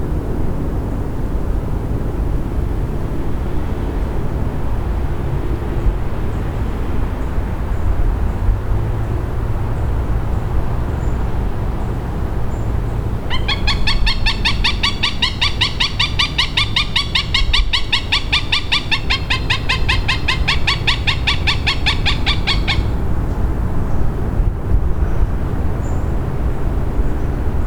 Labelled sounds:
Cooper's Hawk (Accipiter cooperii)